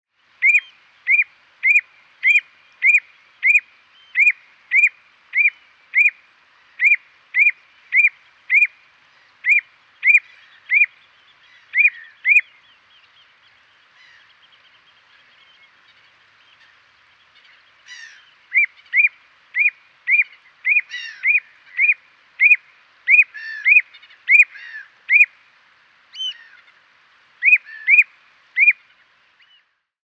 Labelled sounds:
Common Ringed Plover (Charadrius hiaticula)
- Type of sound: call
- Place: Nummer Een, Zeeland, Netherlands
- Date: 2011-04-09